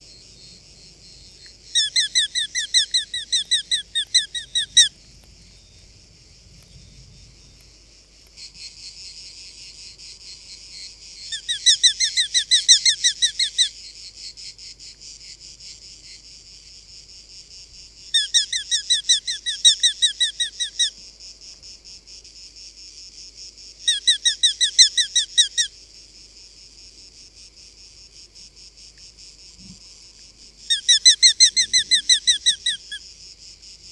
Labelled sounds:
Eurasian Hobby (Falco subbuteo)
- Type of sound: flight call
- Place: Località Poderone, Magliano in Toscana, Grosseto, Italy
- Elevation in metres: 120
- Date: 2009-08-06 20:30
- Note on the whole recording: One adult bird is patrolling the nest territory